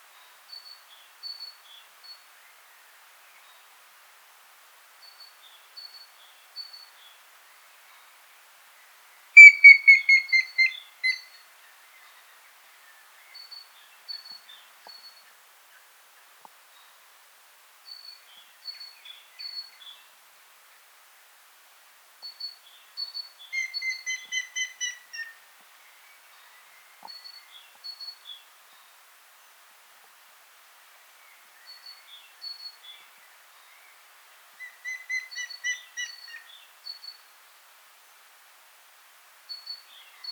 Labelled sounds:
Grey-headed Woodpecker (Picus canus)
- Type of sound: song